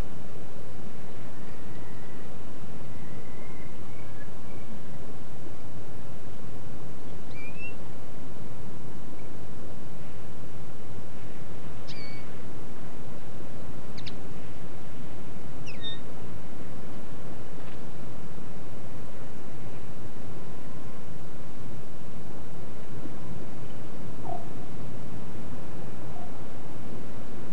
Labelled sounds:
Common Linnet (Linaria cannabina)
- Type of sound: flight call